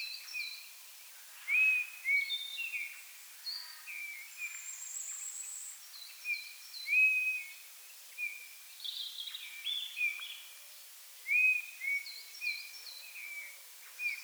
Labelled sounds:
Eurasian Bullfinch (Pyrrhula pyrrhula)